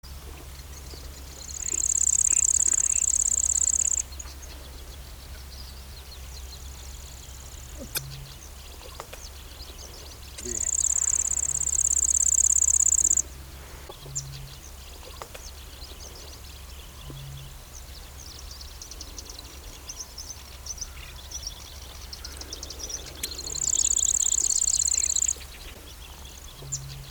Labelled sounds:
Lanceolated Warbler (Locustella lanceolata)
- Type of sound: song
- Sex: male
- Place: Spasskiy rayon, Primorskiy kray, Russian Federation
- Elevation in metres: 80
- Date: 2015-05-24 10:00